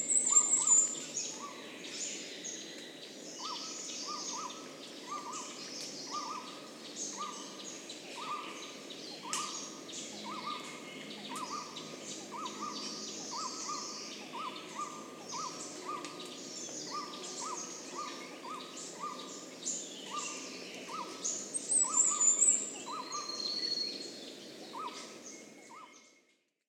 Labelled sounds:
Chestnut-crowned Warbler (Phylloscopus castaniceps)
- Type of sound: song